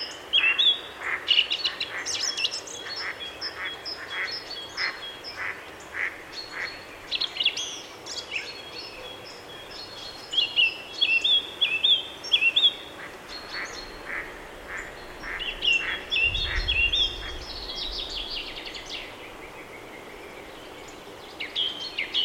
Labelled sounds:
Song Thrush (Turdus philomelos)
- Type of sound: song